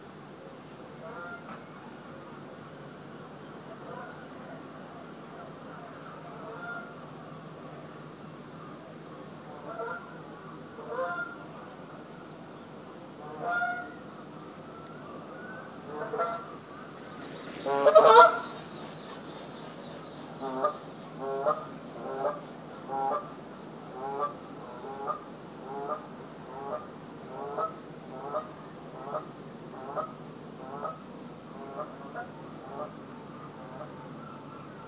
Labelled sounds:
Canada Goose (Branta canadensis)
- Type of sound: call, flight call
- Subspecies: canadensis
- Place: Knott End-on-Sea, Fylde, Lancashire, England, United Kingdom
- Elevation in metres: 0
- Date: 2016-08-15 06:16